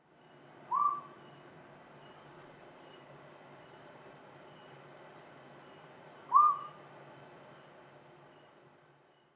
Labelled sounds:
Asian Barred Owlet (Glaucidium cuculoides)
- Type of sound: call
- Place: Ban Vatnak, Vientiane Prefecture, Laos
- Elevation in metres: 180
- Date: 2021-10-26 20:30